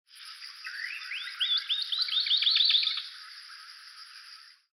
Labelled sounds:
Scimitar-billed Woodcreeper (Drymornis bridgesii)
- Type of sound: call
- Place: North-east of Taco Pozo, Chaco, Argentina
- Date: 2013-10-22 19:00